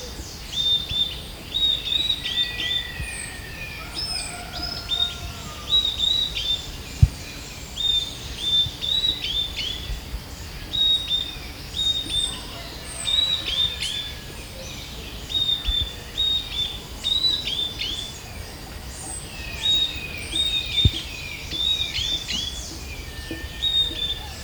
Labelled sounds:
Southern Beardless Tyrannulet (Camptostoma obsoletum)
- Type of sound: call